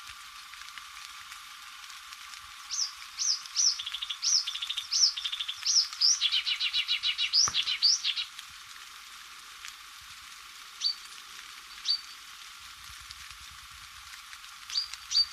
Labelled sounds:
Blyth's Reed Warbler (Acrocephalus dumetorum)
- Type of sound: song